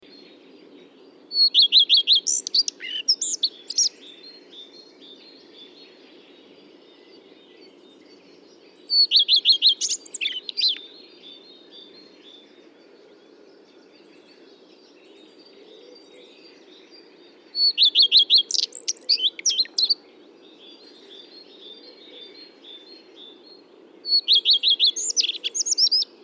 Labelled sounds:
Common Redstart (Phoenicurus phoenicurus)
- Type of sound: song of adult male
- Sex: male
- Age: adult
- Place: Dune reserve near Castricum, Noord-Holland, Netherlands
- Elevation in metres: 0
- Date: 2009-04-22 06:27